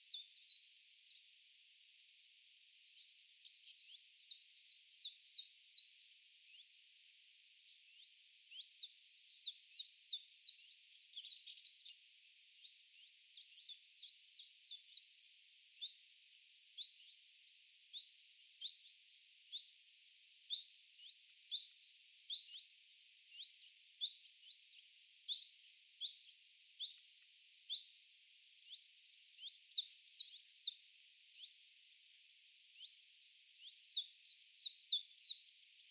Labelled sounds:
Common Chiffchaff (Phylloscopus collybita)